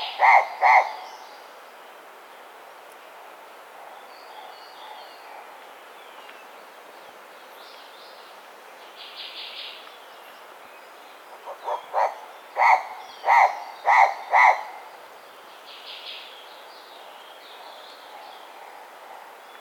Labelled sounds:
Hartlaub's Turaco (Tauraco hartlaubi)
- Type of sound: song